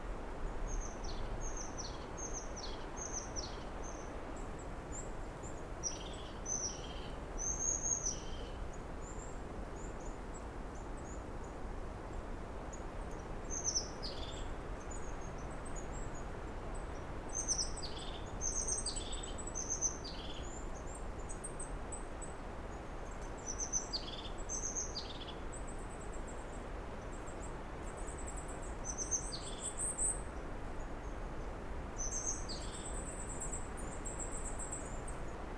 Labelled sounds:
European Crested Tit (Lophophanes cristatus)
- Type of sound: call
- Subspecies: mitratus
- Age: adult
- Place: Piet (64 - Laruns), France
- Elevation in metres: 1200
- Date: 2022-02-13 08:30
- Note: Calls recorded in a fir forest on a southerly windy morning (10°C)